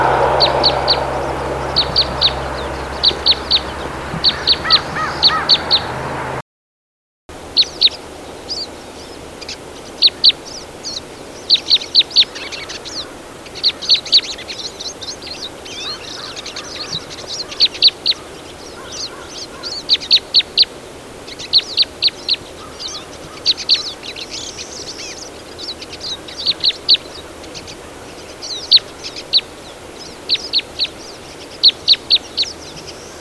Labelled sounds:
Red Crossbill (Loxia curvirostra)
- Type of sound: flight call
- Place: Highway 20, Stop 1, Cariboo, British Columbia, Canada
- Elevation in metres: 550
- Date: 2019-03-31 08:22
- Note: Type 3 flight calls recorded while the bird was perched in a Douglas-fir. Equipment: Sony PCM-M10, Sennheiser ME62, and a Telinga 22 inch parabola. Noise from an approaching vehicle is also audible. There's a short gap where I removed a human voice